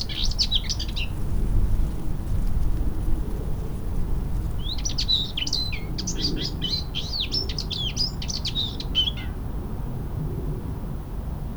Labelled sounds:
Eastern Subalpine Warbler (Curruca cantillans)
- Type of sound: song